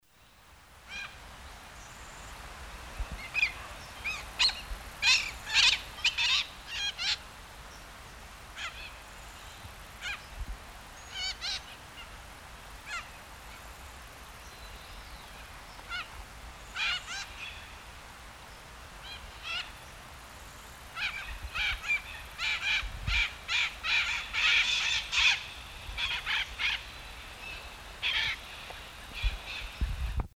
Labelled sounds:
Golden-plumed Parakeet (Leptosittaca branickii)
- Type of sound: call
- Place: Hacienda Las Cruces (Area La Ceja), Toche, Municipio Ibague, Tolima, Colombia
- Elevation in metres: 2500
- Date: 1998-06-18 16:35